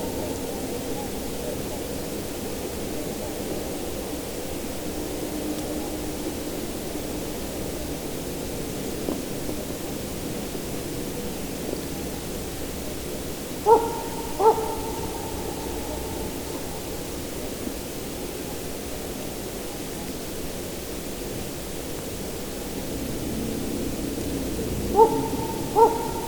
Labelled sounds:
Ural Owl (Strix uralensis)
- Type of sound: call